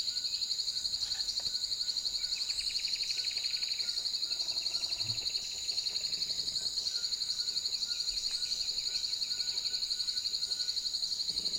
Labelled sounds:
Scaly-breasted Woodpecker (Celeus grammicus)
- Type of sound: song